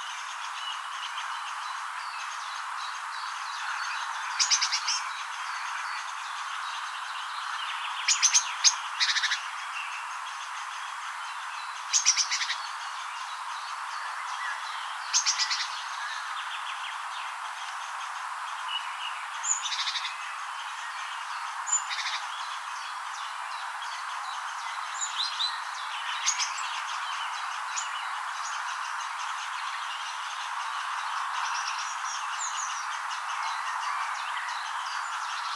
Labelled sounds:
Great Tit (Parus major)
- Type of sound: call